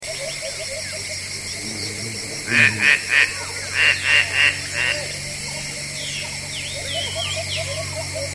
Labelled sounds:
Palawan Crow (Corvus pusillus)
- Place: Sablayan Penal Colony, Mindoro, Philippines
- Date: 2009-05-10 12:00
- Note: slightly different from Palawan birds